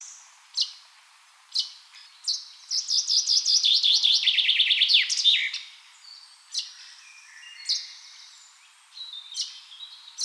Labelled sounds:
Common Chaffinch (Fringilla coelebs)
- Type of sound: call, song
- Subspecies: coelebs
- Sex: male
- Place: Tegeler Forst, Berlin, Germany
- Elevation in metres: 60
- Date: 2016-06-05 08:00
- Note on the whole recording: sparrow-like tschilp-call given in between song strophes, before this recording, this bird was giving the tschilp-call without song for a while